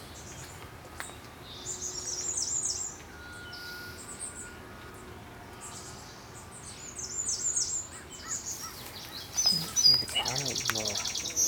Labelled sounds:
American Redstart (Setophaga ruticilla)
- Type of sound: song
- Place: Santa Cruz, Santa Cruz County, California, United States
- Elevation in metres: 0
- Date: 2015-06-12 11:00
- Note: Weather conditions: fog, Beaufort 1, 59 F. A second-year male singing from riparian forest. Bird sang regularly for about 25 minutes